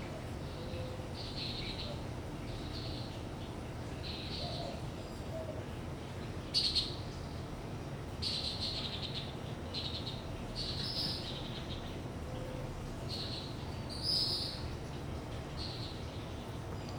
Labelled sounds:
Antillean Nighthawk (Chordeiles gundlachii)
- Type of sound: call